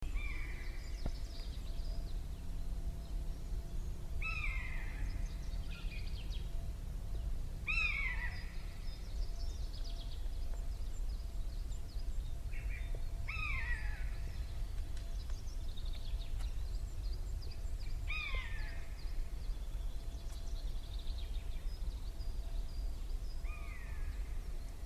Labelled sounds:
Common Buzzard (Buteo buteo)
- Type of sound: flight call
- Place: Königstuhl Heidelberg, Germany
- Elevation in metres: 550
- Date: 2019-02-20 11:25